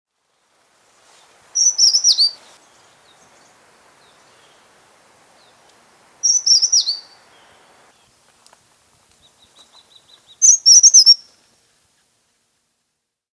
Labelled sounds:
Chestnut-headed Tesia (Cettia castaneocoronata)
- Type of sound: song
- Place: Sengor, Bhutan
- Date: 2003-04-11